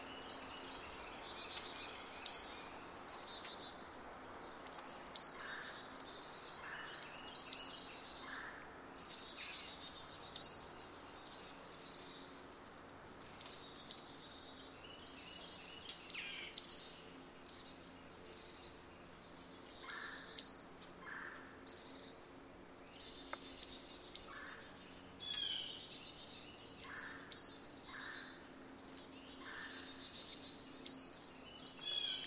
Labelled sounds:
Carolina Chickadee (Poecile carolinensis)
- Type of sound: song
- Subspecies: carolinensis
- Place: United States Savannah, Chatham, Georgia, United States
- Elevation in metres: 4
- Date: 2013-06-16 10:30